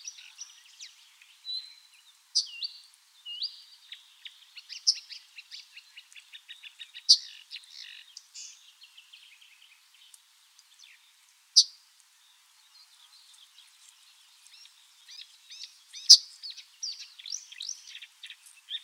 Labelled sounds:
Yellowhammer (Emberiza citrinella)
- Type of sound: call